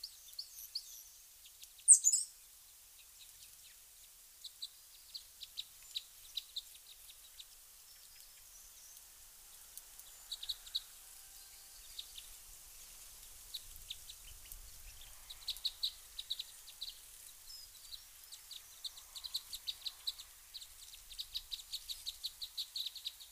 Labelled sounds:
Red Crossbill (Loxia curvirostra)